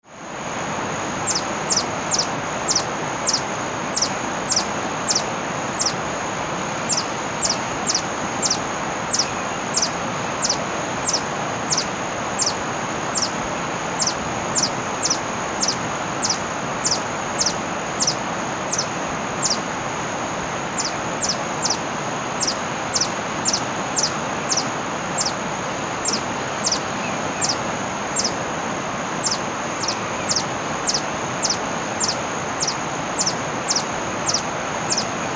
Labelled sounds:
Planalto Hermit (Phaethornis pretrei)
- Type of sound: song
- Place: Jujuy: PN Calilegua: Arroyo del Medio, Argentina
- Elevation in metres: 1000
- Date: 2000-02-12 18:45
- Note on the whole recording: Same bird. Tape ref. (B 323-338)